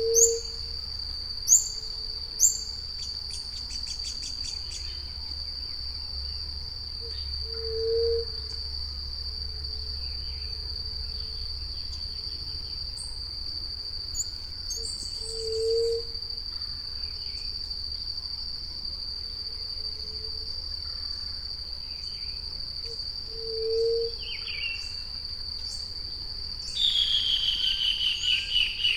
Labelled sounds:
Yellow-olive Flatbill (Tolmomyias sulphurescens)
- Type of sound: song